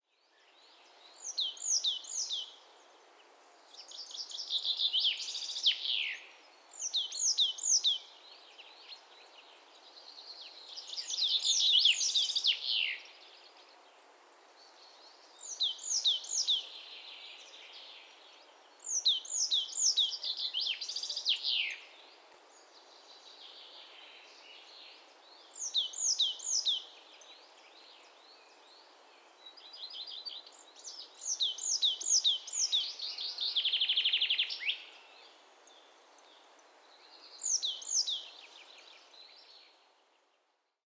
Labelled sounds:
Marsh Tit (Poecile palustris)
- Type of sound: song
- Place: Gemeinde Tschagguns (near Tschagguns), Bludenz, Vorarlberg, Austria
- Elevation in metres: 1100
- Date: 2022-04-21 12:00
- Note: Redstart at 0:28 (just one phrase)